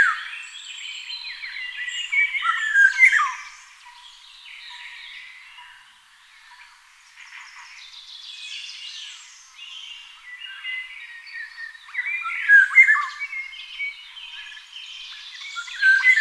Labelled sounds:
Eurasian Golden Oriole (Oriolus oriolus)
- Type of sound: song